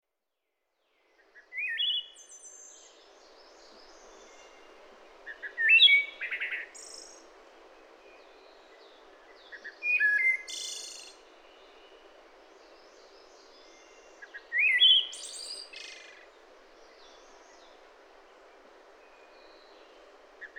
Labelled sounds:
Wood Thrush (Hylocichla mustelina)
- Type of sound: song
- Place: Oxford, Lafayette County, Mississippi, United States
- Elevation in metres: 160
- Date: 2016-05-08 10:30
- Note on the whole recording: heard singing on ground. adjacent to stream. bird was actively singing all morning